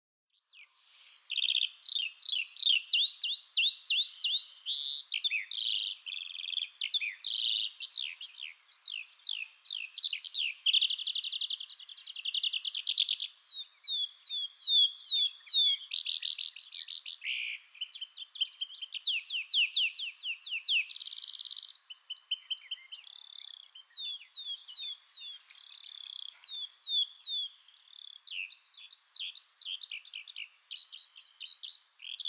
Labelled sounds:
Eurasian Skylark (Alauda arvensis)
- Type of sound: song
- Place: Stange, Hedmark, Norway
- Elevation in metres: 150
- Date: 2013-06-07 18:00